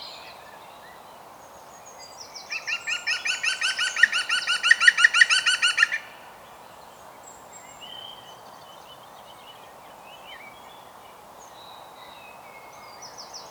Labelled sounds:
European Green Woodpecker (Picus viridis)